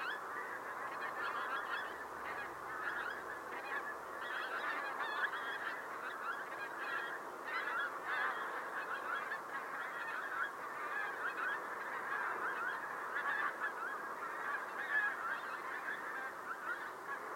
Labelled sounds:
Pink-footed Goose (Anser brachyrhynchus)
- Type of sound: nocturnal flight call